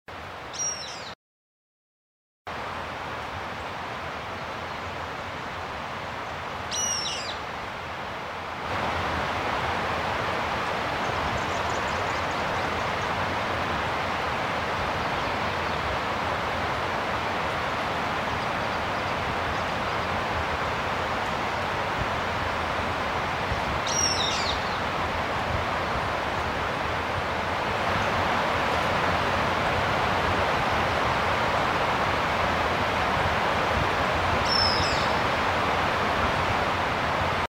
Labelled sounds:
White-rumped Hawk (Parabuteo leucorrhous)
- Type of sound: call
- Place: Bosque Cachil, Peru
- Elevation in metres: 2500
- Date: 2010-07-14 10:00